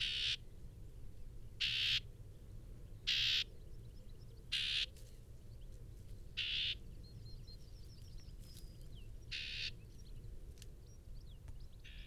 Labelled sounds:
Common Whitethroat (Curruca communis)
- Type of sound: call